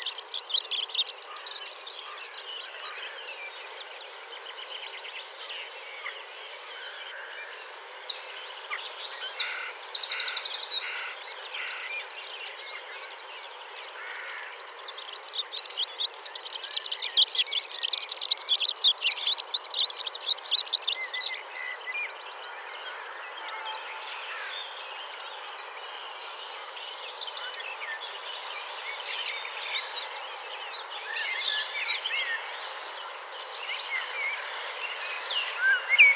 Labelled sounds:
Meadow Pipit (Anthus pratensis)